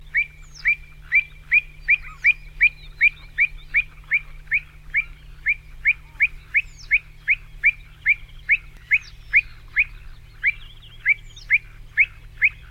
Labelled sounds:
Pied Avocet (Recurvirostra avosetta)
- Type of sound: alarm call
- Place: Puise, Ridala Parish, Lääne maakond, Estonia
- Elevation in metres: 0
- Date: 2016-05-07 07:00